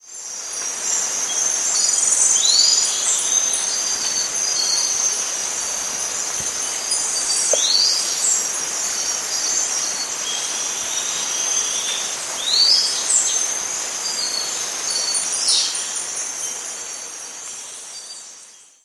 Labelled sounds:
Long-tailed Tyrant (Colonia colonus)
- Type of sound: song
- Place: Roura, Crique Saint-Georges, French Guiana
- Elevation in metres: 10
- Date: 2019-11-01 17:00